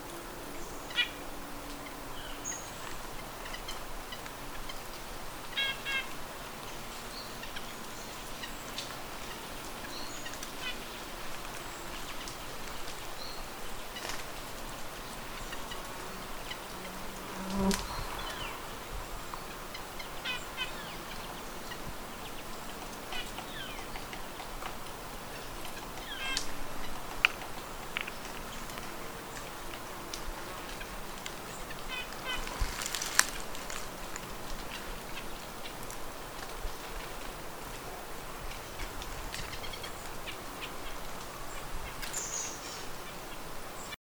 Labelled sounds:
Red-breasted Nuthatch (Sitta canadensis)
- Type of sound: call